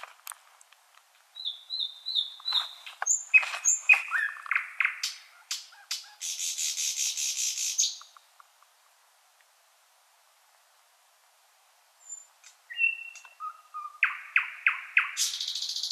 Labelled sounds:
Thrush Nightingale (Luscinia luscinia)
- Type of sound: song